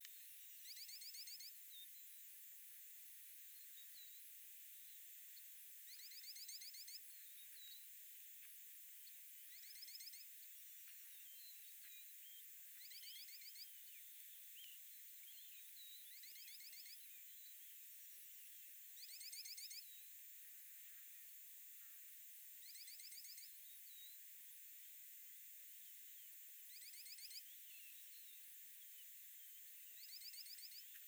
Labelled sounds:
Tinkling Cisticola (Cisticola rufilatus)
- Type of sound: song
- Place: Mwinilunga, Northwestern Province, Zambia
- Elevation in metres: 1500
- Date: 2019-10-02 13:00